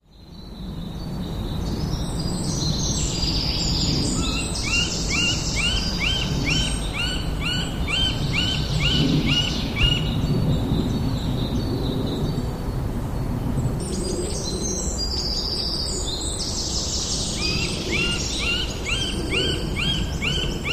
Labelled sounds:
Middle Spotted Woodpecker (Dendrocoptes medius)
- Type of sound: song
- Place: Forêt de Soignes (Belgium), Belgium
- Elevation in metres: 104
- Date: 2012-04-21 10:00